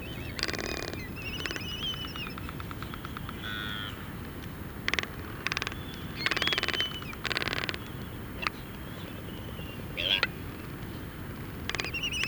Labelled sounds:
Black-footed Albatross (Phoebastria nigripes)
- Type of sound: call
- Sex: female, male
- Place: Sand Island, Midway Atoll, United States
- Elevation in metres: 0
- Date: 1997-12-25
- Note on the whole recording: Black-footed albatross soundscape ... unfiltered ... parabolic ... pair of black-footed ... calls and bill clapperings